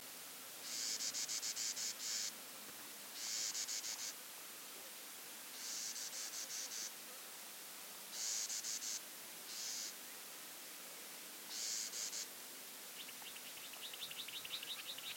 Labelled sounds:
Bewick's Wren (Thryomanes bewickii)
- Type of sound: call, song
- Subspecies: eremophilus
- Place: Bill Williams River NWR, Arizona, United States
- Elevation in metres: 150
- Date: 2013-02-16 09:30
- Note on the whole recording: Second cut of this pair (see XC121697). A variety of calls from both the male and female of the pair as well as at least one other bird in an apparent territorial dispute. After the dispute, the female continued to call while the male started singing